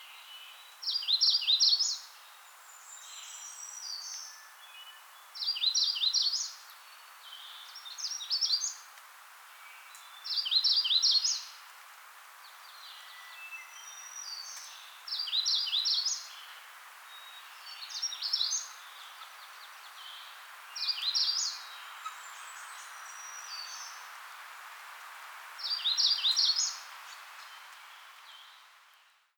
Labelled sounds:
Magnolia Warbler (Setophaga magnolia)
- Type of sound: song